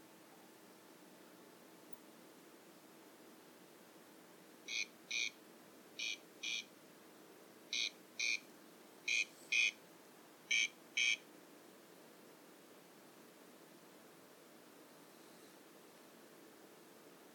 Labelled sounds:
Corn Crake (Crex crex)
- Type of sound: song
- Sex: male
- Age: adult
- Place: Gmina Podegrodzie (near Stary Sącz), nowosądecki, Małopolskie, Poland
- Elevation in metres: 300
- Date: 2022-05-10 17:00